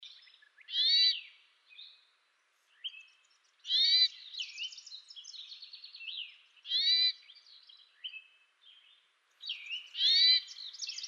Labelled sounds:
Hermit Thrush (Catharus guttatus)
- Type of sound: call
- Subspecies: auduboni
- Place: Cave Creek Canyon, Middle Fork, Chiricahua Mountains, Cochise County, Arizona, United States
- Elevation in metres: 1600
- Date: 2015-05-18 06:56
- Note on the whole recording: nasal calls; calling from 1-2m up on stumps, fence posts, etc.; calls of Individual No 2 recorded today